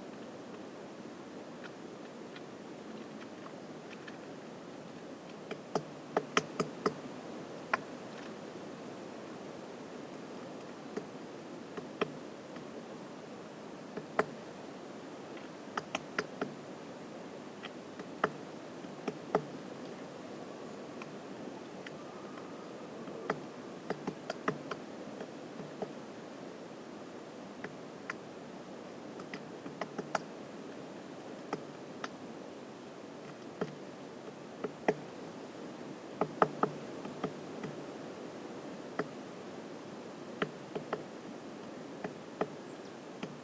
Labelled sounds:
Great Spotted Woodpecker (Dendrocopos major)